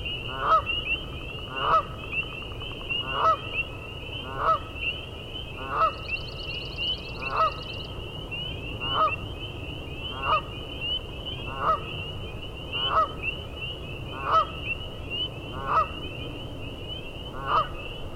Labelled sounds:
Canada Goose (Branta canadensis)
- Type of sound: call